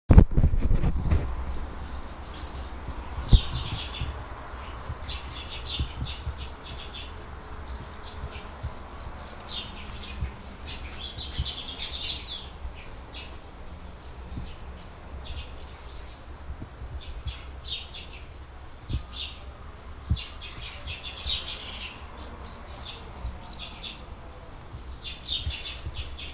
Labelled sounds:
House Sparrow (Passer domesticus)
- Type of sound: call
- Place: coria del río, sevilla, andalucía, Spain
- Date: 2014-07-10